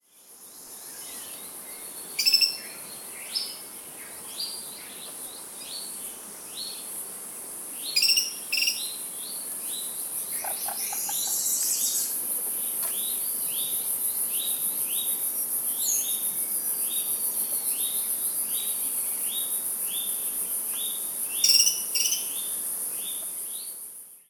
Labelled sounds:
Drab-breasted Bamboo Tyrant (Hemitriccus diops)
- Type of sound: song
- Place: Deseado, General Manuel Belgrano, Misiones, Argentina
- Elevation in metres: 280
- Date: 2021-10-20 11:00